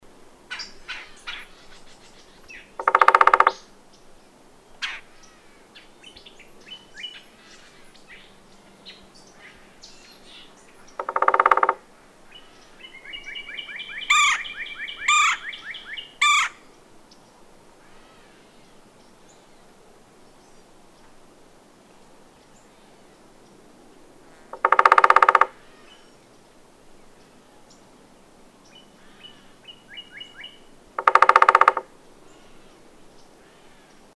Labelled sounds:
Red-bellied Woodpecker (Melanerpes carolinus)
- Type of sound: call, drumming
- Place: J.N. "Ding" Darling National Wildlife Refuge (near Sanibel), Lee County, Florida, United States
- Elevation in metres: 0
- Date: 2016-02-21 07:45